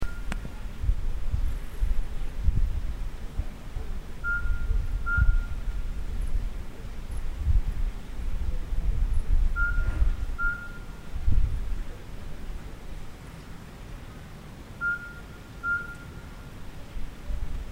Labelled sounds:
Mountain Scops Owl (Otus spilocephalus)
- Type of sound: call
- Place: Sarahan, Shimla, Himachal Pradesh, India
- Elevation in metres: 2200
- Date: 2015-11-03 04:30